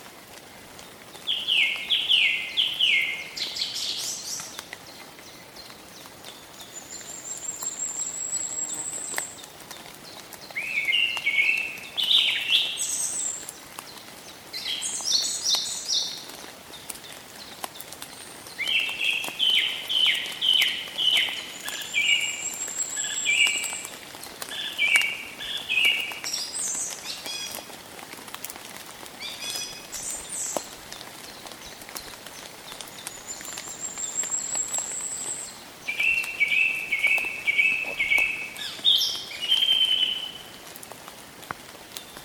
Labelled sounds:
Common Firecrest (Regulus ignicapilla)
- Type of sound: song